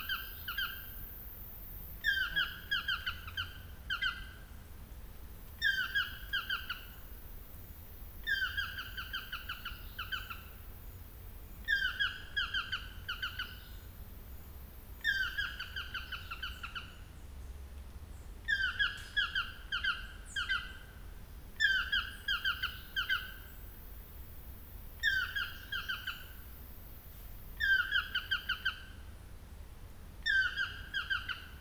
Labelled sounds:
Yellow-throated Toucan (Ramphastos ambiguus)
- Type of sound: song